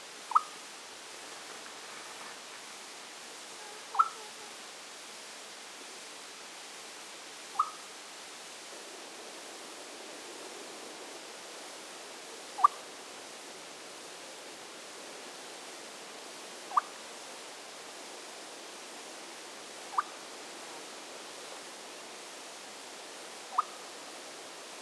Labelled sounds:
Moustached Turca (Pteroptochos megapodius)